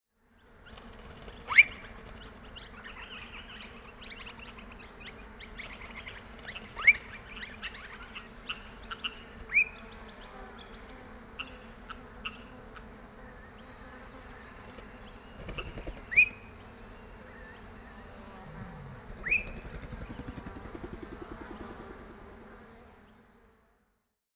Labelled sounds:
Blue-faced Honeyeater (Entomyzon cyanotis)
- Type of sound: song
- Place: Bimbi, New South Wales, Australia
- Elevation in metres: 480
- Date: 2021-10-08 18:00